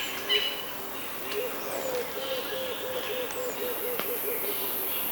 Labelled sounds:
Eastern Bronze-naped Pigeon (Columba delegorguei)
- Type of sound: song
- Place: Vikongwa camp and general area, Ndundulu, Udzungwa Mts, Tanzania
- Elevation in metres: 1575
- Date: 2018-11-04 15:36